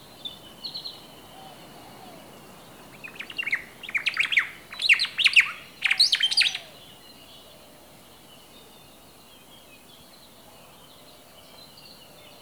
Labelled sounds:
Omao (Myadestes obscurus)
- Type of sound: song